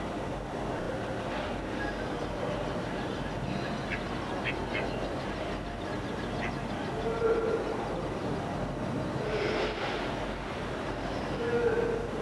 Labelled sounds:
Mallard (Anas platyrhynchos)
- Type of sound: nocturnal flight call
- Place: Plaça Vila VNG - Catalunya, Spain
- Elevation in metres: 20
- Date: 2023-05-23 23:15